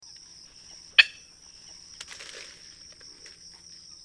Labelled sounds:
King Rail (Rallus elegans)
- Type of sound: call
- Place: Emeralda Marsh Conservation Area, Lake Co., Florida, United States
- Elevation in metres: 20
- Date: 2012-05-12 10:00
- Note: single call note given in flight from a bird flushing in front of me, at the edge of a cattail marsh